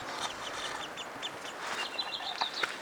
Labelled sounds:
Parrot Crossbill (Loxia pytyopsittacus)
- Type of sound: call, flight call
- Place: Valtavaara Campfire Shelter (near Saarua-aho), Koillismaa, Northern Ostrobothnia, Finland
- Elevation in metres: 480
- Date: 2022-05-23 10:00